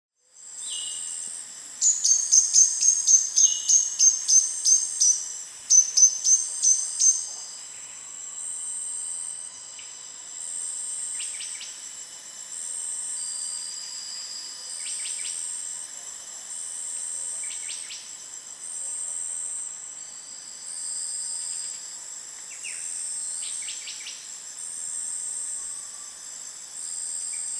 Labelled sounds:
Edwards's Fig Parrot (Psittaculirostris edwardsii)
- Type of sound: Calls
- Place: Near Idam village, West Sepik Province, Papua New Guinea
- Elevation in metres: 150
- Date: 2017-12-10 10:15
- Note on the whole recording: At apparent nest hollow